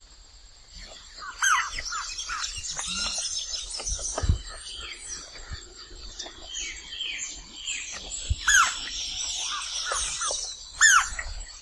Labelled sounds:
Chestnut-colored Woodpecker (Celeus castaneus)
- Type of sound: call
- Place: El Zota Research Station, Costa Rica
- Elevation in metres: 40
- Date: 2013-10-27 06:30
- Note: Recording was filtered for insect noise and water dripping in forest. Bird 10 meters up at edge of rainforest. Pair was present